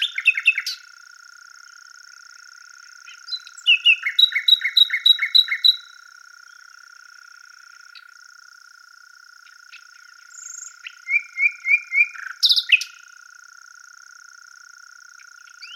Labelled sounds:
Common Nightingale (Luscinia megarhynchos)
- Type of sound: song